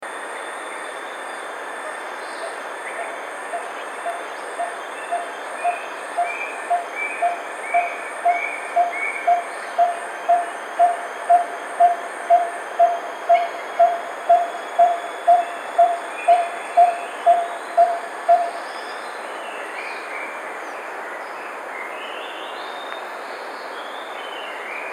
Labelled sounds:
Coppersmith Barbet (Psilopogon haemacephalus)
- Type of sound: song
- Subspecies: intermedius
- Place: Mt Canlaon, Negros, Philippines
- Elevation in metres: 850
- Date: 2010-04-08